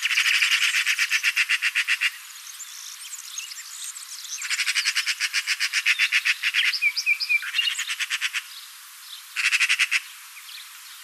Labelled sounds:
Eurasian Magpie (Pica pica)
- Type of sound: call